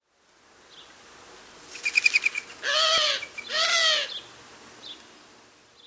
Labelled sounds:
Eurasian Collared Dove (Streptopelia decaocto)
- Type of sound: call
- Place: Moirans, France
- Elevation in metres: 220
- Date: 2003-03-03